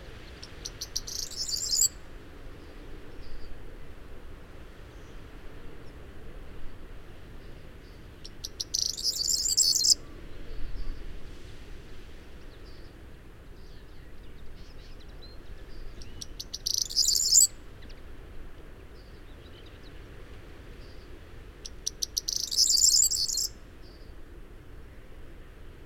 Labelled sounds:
Corn Bunting (Emberiza calandra)
- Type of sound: song